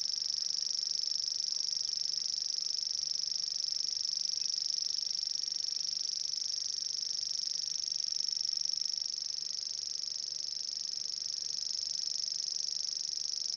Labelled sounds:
Common Grasshopper Warbler (Locustella naevia)
- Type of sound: song